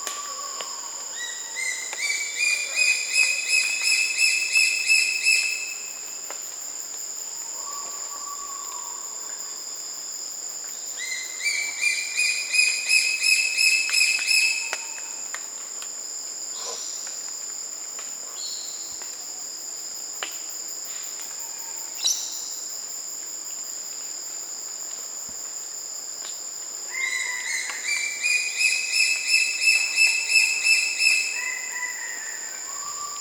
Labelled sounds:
Moluccan Goshawk (Accipiter henicogrammus)
- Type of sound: song